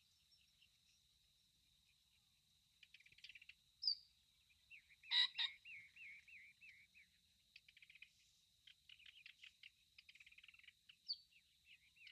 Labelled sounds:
Black-browed Reed Warbler (Acrocephalus bistrigiceps)
- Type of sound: song